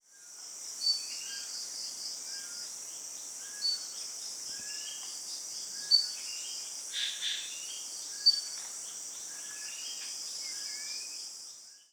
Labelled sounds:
Sakhalin Leaf Warbler (Phylloscopus borealoides)
- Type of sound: call
- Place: Hulu Langat District (near Hulu Langat), Selangor, Malaysia
- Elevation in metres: 380
- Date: 2023-12-28 08:00